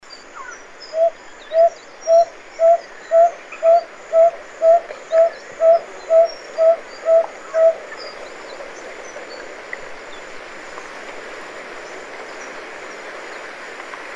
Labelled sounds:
Miombo Pied Barbet (Tricholaema frontata)
- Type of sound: song
- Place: Mwekera College Forest, Copperbelt Province, Zambia
- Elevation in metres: 1200
- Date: 2021-12-09